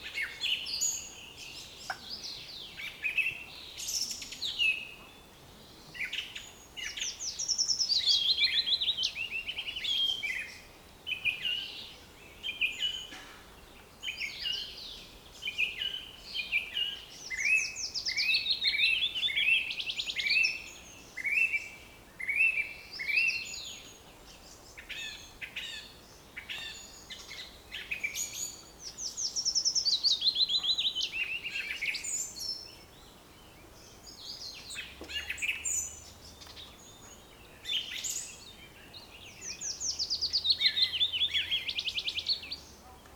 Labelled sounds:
Song Thrush (Turdus philomelos)
- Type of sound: song